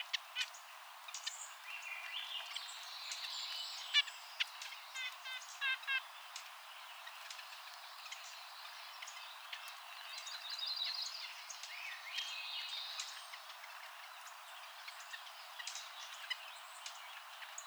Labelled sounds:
Red-breasted Nuthatch (Sitta canadensis)
- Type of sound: call